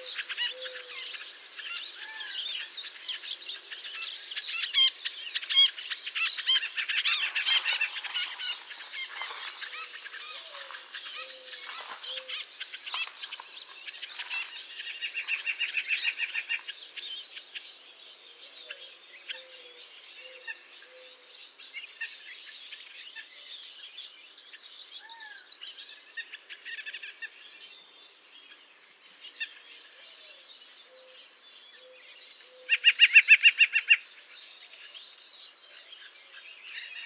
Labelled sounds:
White-breasted Nuthatch (Sitta carolinensis)